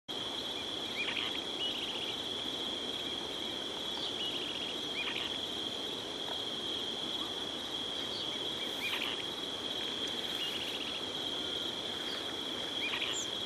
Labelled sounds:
Small-headed Elaenia (Elaenia sordida)
- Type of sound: call
- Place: Araranguá, Araranguá, Santa Catarina, Brazil
- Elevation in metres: 10
- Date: 2011-05-29 10:00